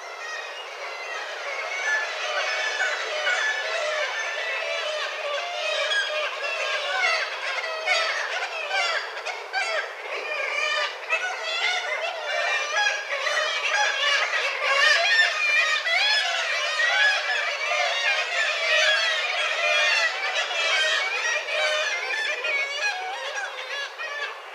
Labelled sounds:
Black-legged Kittiwake (Rissa tridactyla)